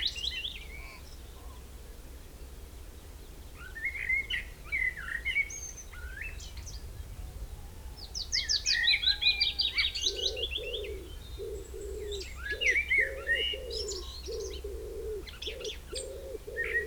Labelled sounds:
Common Blackbird (Turdus merula)
- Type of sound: song